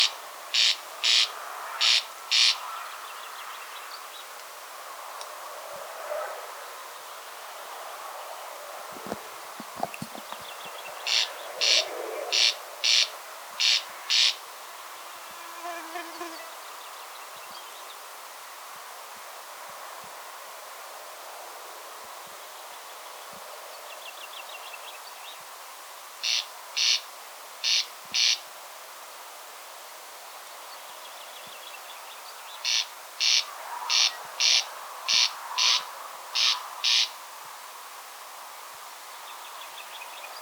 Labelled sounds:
Corn Crake (Crex crex)
- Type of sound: song
- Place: Enköping Municipality, Uppsala län, Sweden
- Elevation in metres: 10
- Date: 2021-06-18 21:30
- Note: High Pass 1.2 khz - noise reduction 6 db